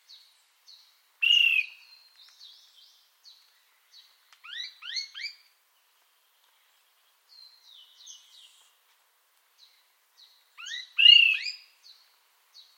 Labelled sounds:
Perija Antpitta (Grallaria saltuensis)
- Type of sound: call
- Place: Cesar, Manaure, Serranía del Perijá, arriba de El Cinco, Colombia
- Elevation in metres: 2800
- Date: 2016-12-13 06:30